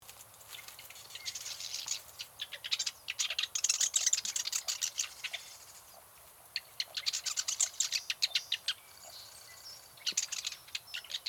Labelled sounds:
Marsh Wren (Cistothorus palustris)
- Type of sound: subsong
- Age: juvenile
- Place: Laguna Division Conservation Area, Yuma County, Arizona, United States
- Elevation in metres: 50
- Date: 2023-05-27 06:00
- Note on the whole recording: About 3m away in restored marsh, apparent juvenile sub song